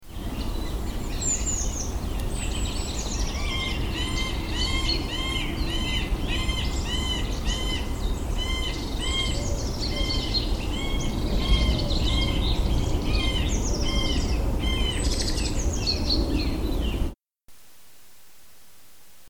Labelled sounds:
Middle Spotted Woodpecker (Dendrocoptes medius)
- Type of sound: song
- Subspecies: medius
- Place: Crozet, Ain, France
- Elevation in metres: 600
- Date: 2008-02-24 11:00
- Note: Territorial call